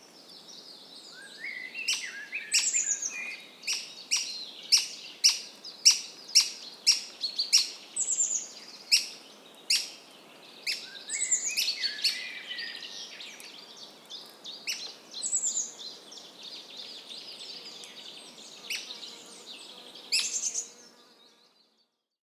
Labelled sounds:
Great Spotted Woodpecker (Dendrocopos major)
- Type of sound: call